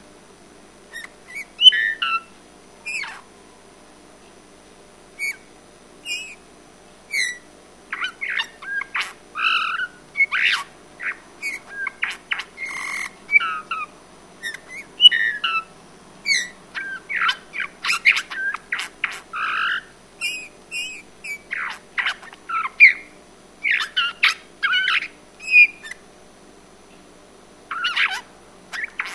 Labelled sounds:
Eurasian Bullfinch (Pyrrhula pyrrhula)